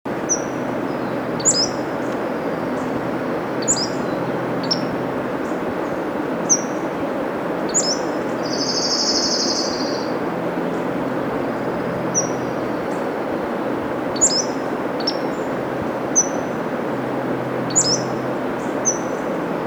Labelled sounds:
Pacific-slope Flycatcher (Empidonax difficilis)
- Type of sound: song
- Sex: male
- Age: adult
- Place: Foresthill, Placer County, California, United States
- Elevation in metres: 340
- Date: 2022-03-30 09:30
- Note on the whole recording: Thick oak forest on north wall of the American River Canyon. High pass filter (200Hz) applied to recording